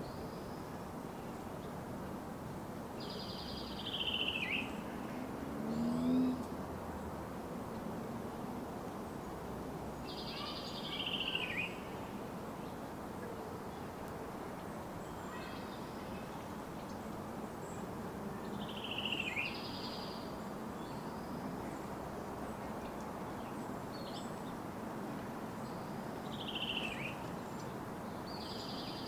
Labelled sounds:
Purple Finch (Haemorhous purpureus)
- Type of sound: song